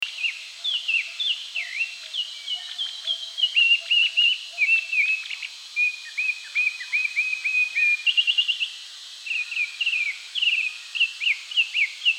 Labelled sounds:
Bearded Scrub Robin (Cercotrichas quadrivirgata)
- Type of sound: song
- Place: Lake Manyara NP, woodland, Arusha Region, Tanzania
- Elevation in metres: 950
- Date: 2017-10-31 07:34